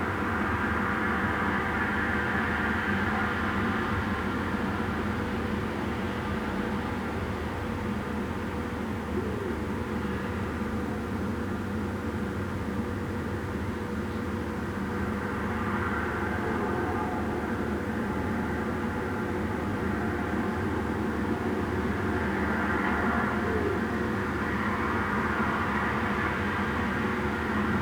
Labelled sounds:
Eurasian Eagle-Owl (Bubo bubo)
- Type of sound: song